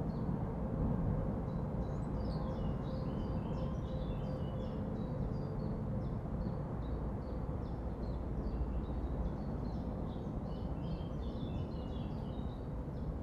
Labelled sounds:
Eurasian Blackcap (Sylvia atricapilla)
- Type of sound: song